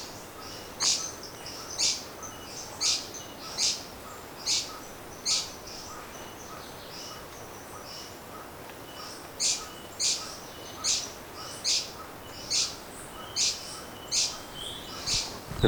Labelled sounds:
White-whiskered Hermit (Phaethornis yaruqui)
- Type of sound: song